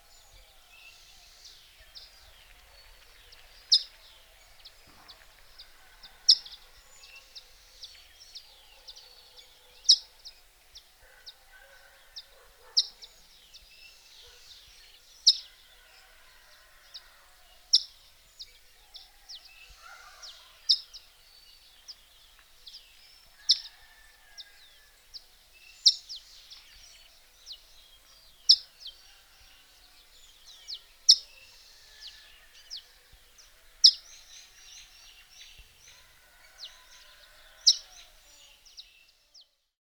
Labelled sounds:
Rufous-collared Sparrow (Zonotrichia capensis)
- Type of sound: call